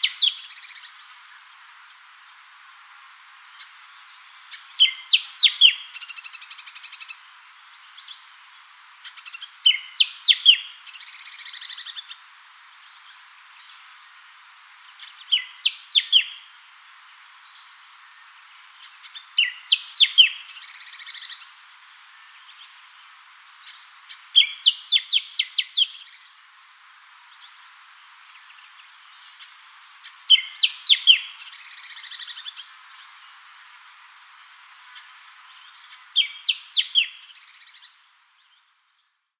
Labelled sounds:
Grey Sunbird (Cyanomitra veroxii)